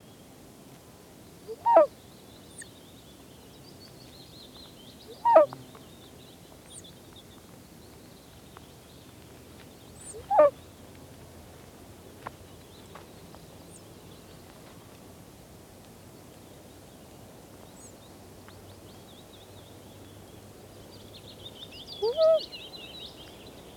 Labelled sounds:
Long-eared Owl (Asio otus)
- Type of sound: call
- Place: Wark Forest, Northumberland, United Kingdom
- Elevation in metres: 260
- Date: 1994-05-28 20:30